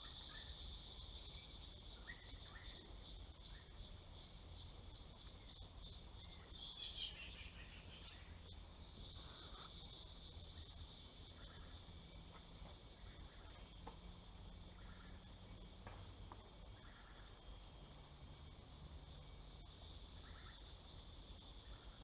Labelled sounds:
Great Slaty Woodpecker (Mulleripicus pulverulentus)